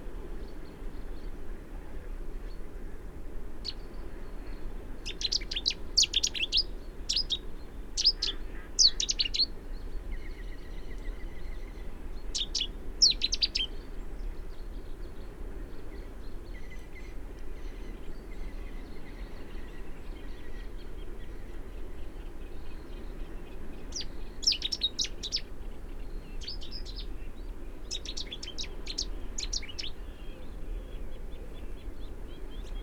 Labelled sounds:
Cetti's Warbler (Cettia cetti)
- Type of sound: song